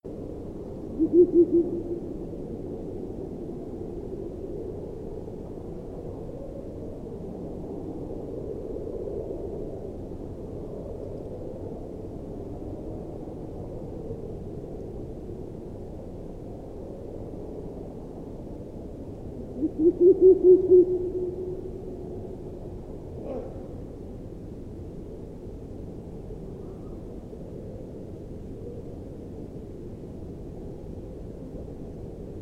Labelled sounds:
Ural Owl (Strix uralensis)
- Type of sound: alarm call, call, song
- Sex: female, male
- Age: adult
- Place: Rörsby, Uppsala, Uppsala län, Sweden
- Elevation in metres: 30
- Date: 2020-02-28 20:49
- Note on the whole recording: Mr and Mrs Strix uralensis engaged in heavy dating activities. Intimate calls 04:27-04:39, are they at it once more? Mr Strix uralensis is heard making excited calls (defensivläte) 00:00-00:22, otherwise mostly regular hooting, while the female barks throughout the recording. Recorded at the same site as XC531078 and it's presumably the same individuals. The recording is reminiscent of XC462547